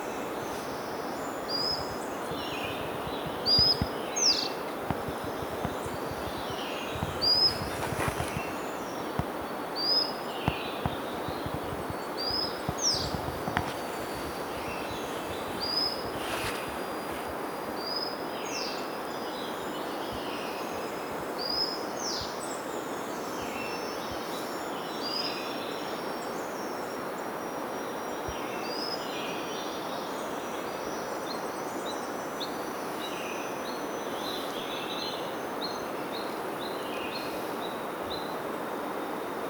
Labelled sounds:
Taiwan Fulvetta (Fulvetta formosana)
- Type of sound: song
- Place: Alishan Township, Chiayi County, Taiwan
- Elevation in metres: 3100
- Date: 2022-06-16 08:39